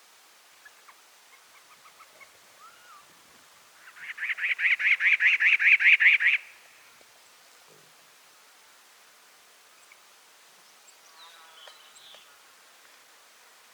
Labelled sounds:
Cactus Wren (Campylorhynchus brunneicapillus)